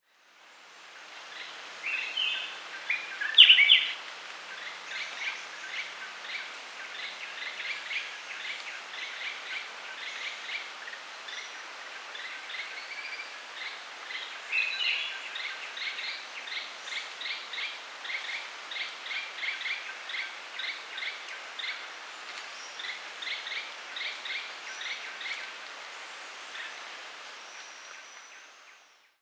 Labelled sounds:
Black-crested Bulbul (Rubigula flaviventris)
- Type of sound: song, contact purrs
- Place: Khlong Mon Substation, Khlong Saeng Wildlife Sanctuary, Suratthani Province, Thailand
- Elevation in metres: 100
- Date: 2016-03-15 06:32